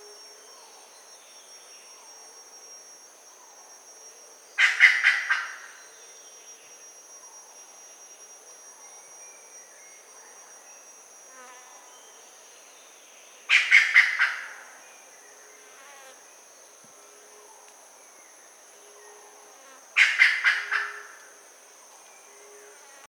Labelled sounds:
Malayan Peacock-Pheasant (Polyplectron malacense)
- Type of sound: alarm call